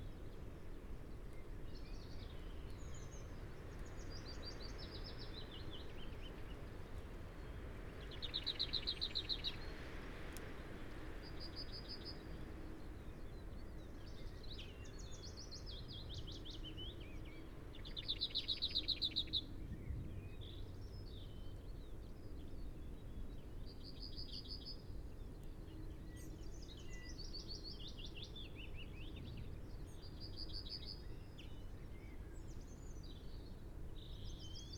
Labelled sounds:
Lesser Whitethroat (Curruca curruca)
- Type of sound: song